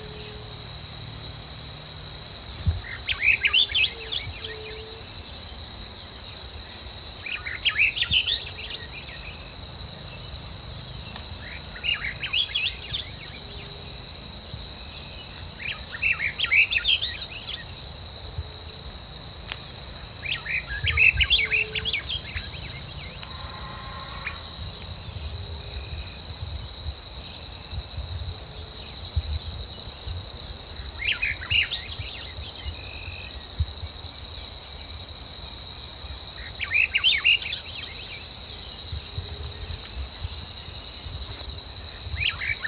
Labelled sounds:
Swainson's Thrush (Catharus ustulatus)